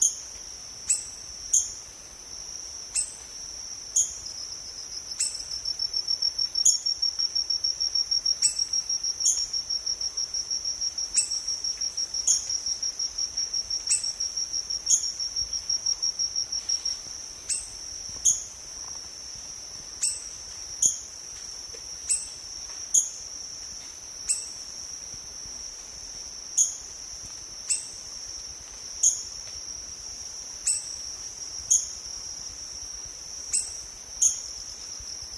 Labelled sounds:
Napo Sabrewing (Campylopterus villaviscensio)
- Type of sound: call